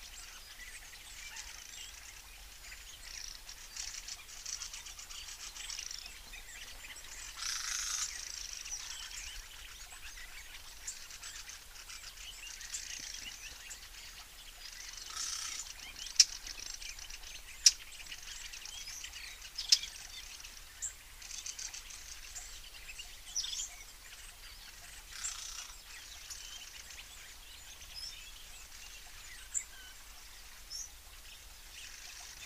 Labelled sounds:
Mistle Thrush (Turdus viscivorus)